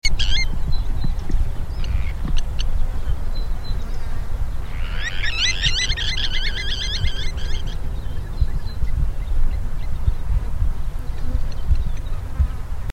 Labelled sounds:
Blacksmith Lapwing (Vanellus armatus)
- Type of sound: alarm call
- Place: Tinie Versfeld Wild Flower Reserve, South Africa
- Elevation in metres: 150
- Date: 2009-11-03 07:54